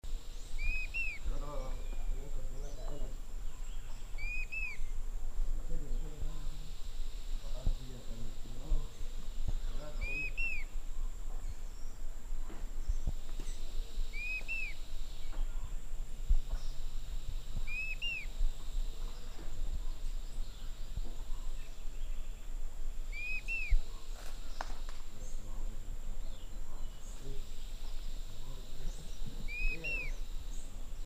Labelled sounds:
Yellow-crowned Tyrannulet (Tyrannulus elatus)
- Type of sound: song
- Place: Finca Ramírez, vereda Ayacucho, San Cayetano, Norte de Santander, Colombia
- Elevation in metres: 550
- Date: 2009-12-19 07:30
- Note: BSA 745